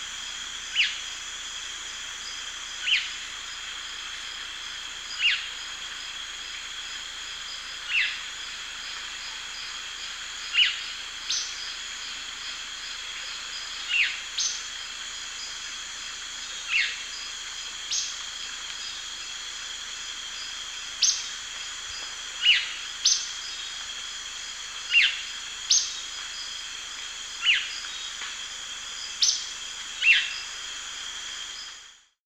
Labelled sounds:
White-bearded Manakin (Manacus manacus)
- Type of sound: call